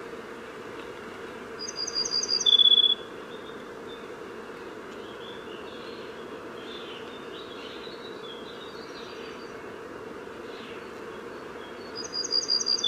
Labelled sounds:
Ortolan Bunting (Emberiza hortulana)
- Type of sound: song